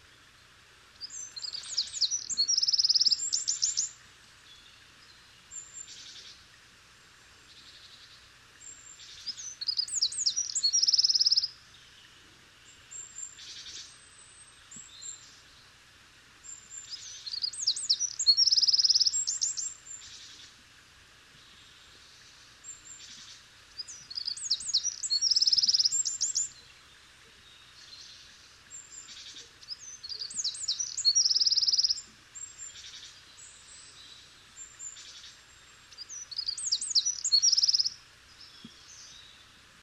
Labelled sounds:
Eurasian Wren (Troglodytes troglodytes)
- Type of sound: song